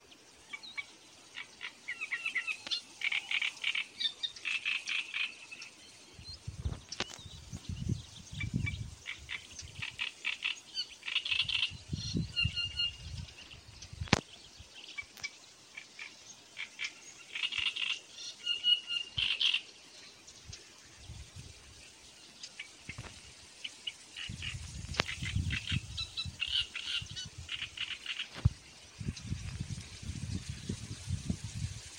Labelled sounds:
Great Reed Warbler (Acrocephalus arundinaceus)
- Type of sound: song
- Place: Velika Kopanica, Općina Velika Kopanica, Brodsko-posavska županija, Croatia
- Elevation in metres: 90
- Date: 2020-05-21 09:00